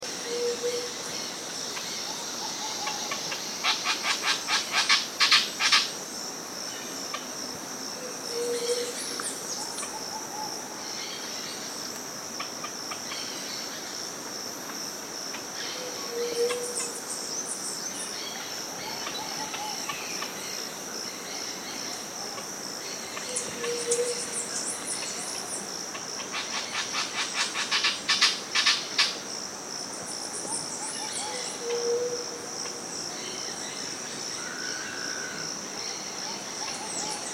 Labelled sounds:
Black-cheeked Ant Tanager (Habia atrimaxillaris)
- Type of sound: call
- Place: Puntarenas, Costa Rica
- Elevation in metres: 260
- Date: 2012-08-18 11:30